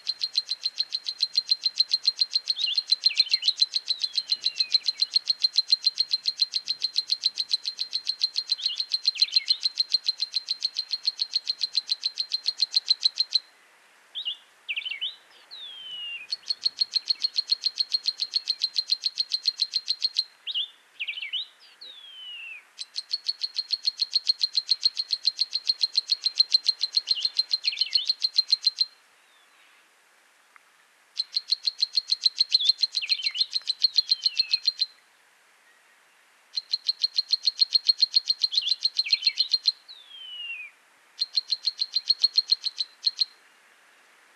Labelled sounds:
Karoo Prinia (Prinia maculosa)
- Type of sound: song